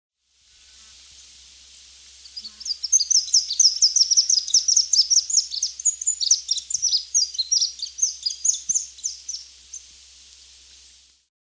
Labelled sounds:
Glossy Flowerpiercer (Diglossa lafresnayii)
- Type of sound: song
- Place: Guaramacal NP, Trujillo, Venezuela
- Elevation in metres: 1600
- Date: 1992-10-11
- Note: ID certainty 100%. (Archiv. tape 3 side A track 17 seq. A)